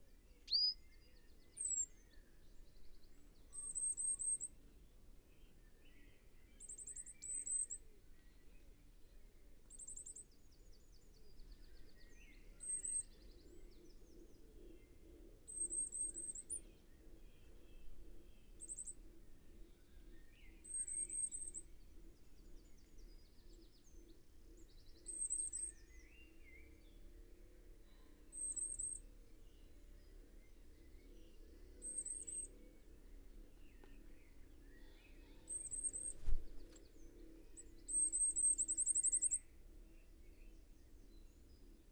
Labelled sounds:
Coal Tit (Periparus ater)
- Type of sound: call